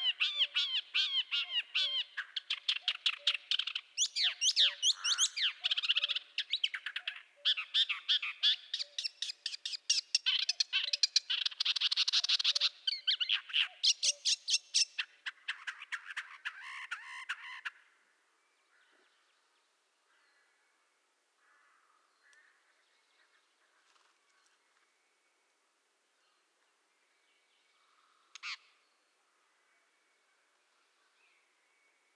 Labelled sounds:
Thick-billed Warbler (Arundinax aedon)
- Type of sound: song